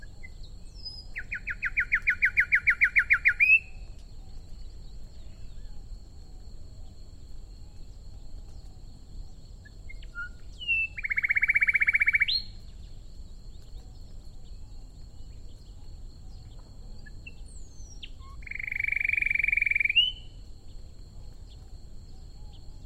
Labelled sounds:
Banded Wren (Thryophilus pleurostictus)
- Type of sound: song
- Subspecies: nisorius
- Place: Presa de los carros, Chietla, Puebla, Mexico
- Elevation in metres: 1100
- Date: 2016-08-10 07:30